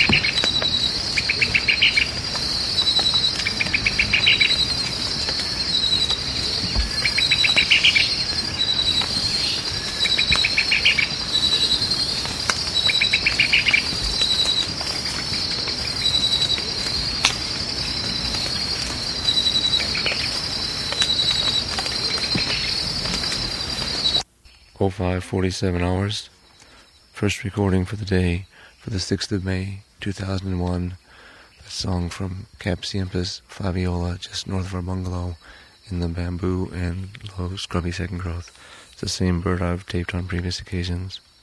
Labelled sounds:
Yellow Tyrannulet (Capsiempis flaveola)
- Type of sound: song